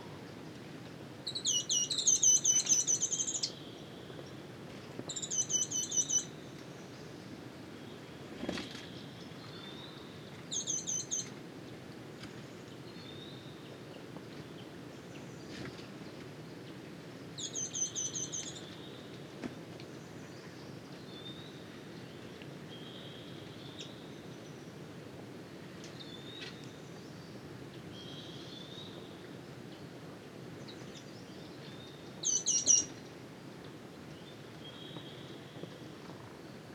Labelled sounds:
White-browed Fulvetta (Fulvetta vinipectus)
- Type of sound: call